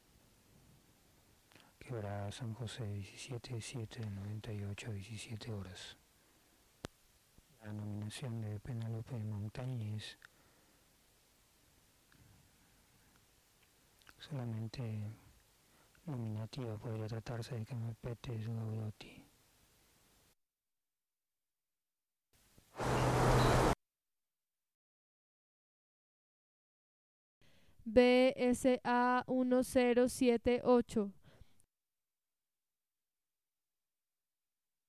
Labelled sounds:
Black-billed Mountain Toucan (Andigena nigrirostris)
- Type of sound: non vocal